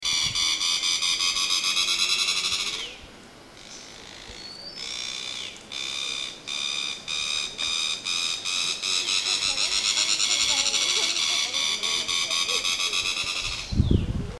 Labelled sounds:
Fire-tufted Barbet (Psilopogon pyrolophus)
- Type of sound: song
- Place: Bukit Fraser, border of Pahang and Selangor, Malaysia
- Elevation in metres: 1250
- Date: 2009-11-26 09:15
- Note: partial song followed by one full sequence